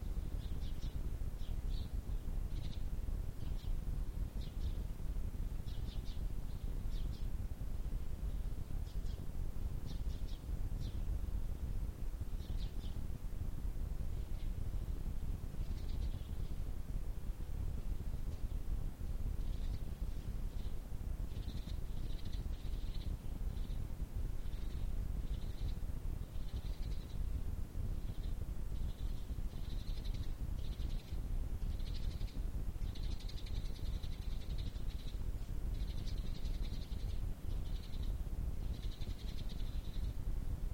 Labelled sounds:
House Sparrow (Passer domesticus)
- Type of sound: call